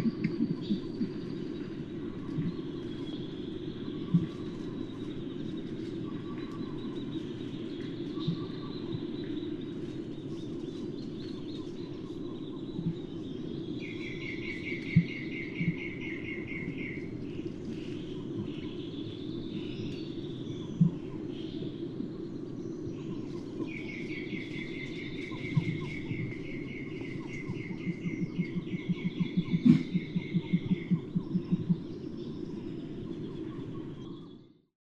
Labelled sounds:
Madagascar Wood Rail (Mentocrex kioloides)
- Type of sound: call
- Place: Ranomafana National Park, Fianarantsoa, Madagascar
- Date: 2012-10-20 08:00